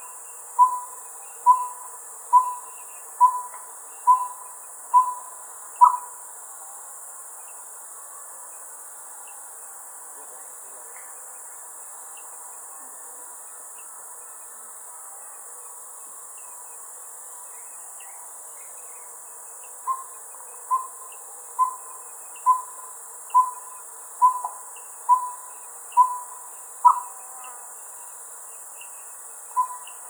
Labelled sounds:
Red-rumped Tinkerbird (Pogoniulus atroflavus)
- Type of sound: song